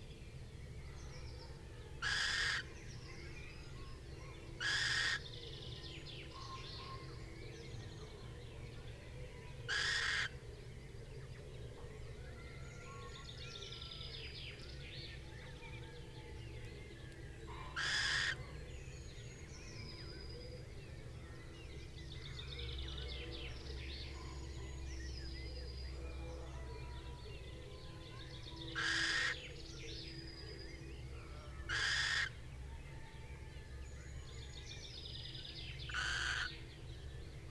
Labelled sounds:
Little Owl (Athene noctua)
- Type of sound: call